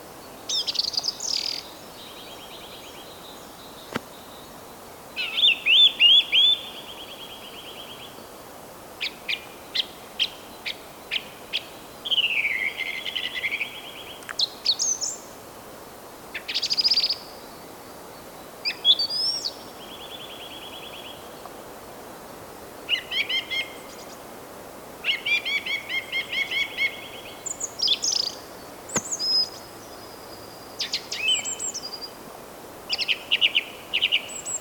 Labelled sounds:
Song Thrush (Turdus philomelos)
- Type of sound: song